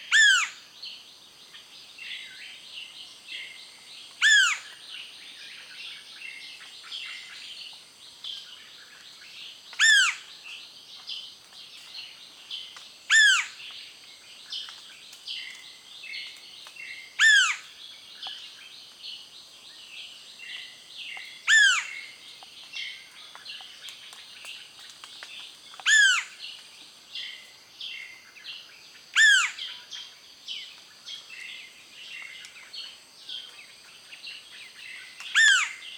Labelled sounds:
Blue-winged Pitta (Pitta moluccensis)
- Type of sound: call